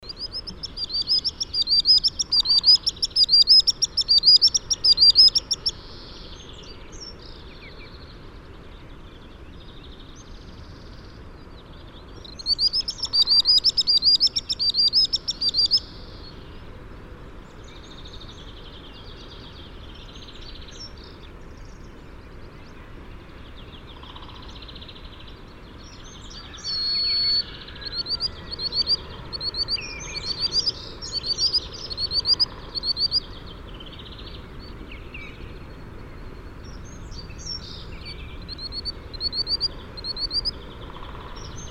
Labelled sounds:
Common Sandpiper (Actitis hypoleucos)
- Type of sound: call, song
- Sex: female, male
- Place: Dervaig, Argyll and Bute, Scotland, United Kingdom
- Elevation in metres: 0
- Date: 2008-04-22 06:27